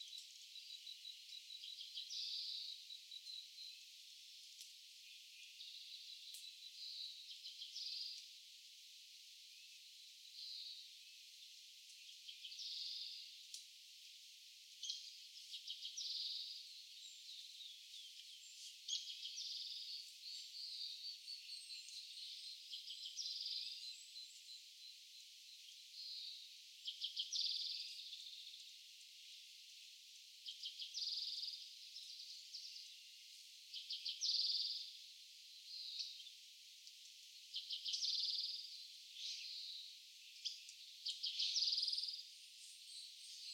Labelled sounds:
Spotted Towhee (Pipilo maculatus)